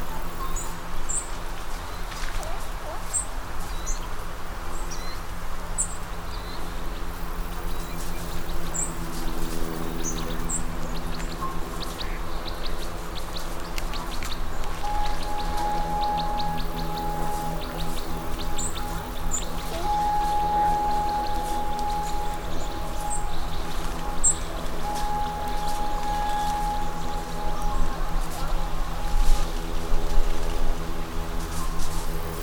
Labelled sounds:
White-crowned Sparrow (Zonotrichia leucophrys)
- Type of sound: flight call